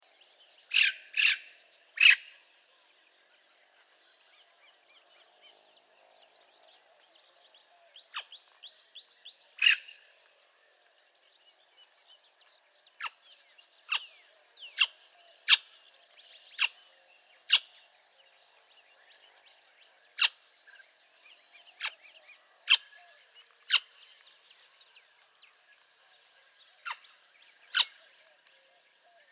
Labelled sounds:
Black-throated Magpie-Jay (Calocitta colliei)
- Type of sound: call
- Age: adult
- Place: Tesia, Rio Mayo, Sonora, Mexico
- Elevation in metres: 50
- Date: 2019-07-20 06:30
- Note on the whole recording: up to seven birds calling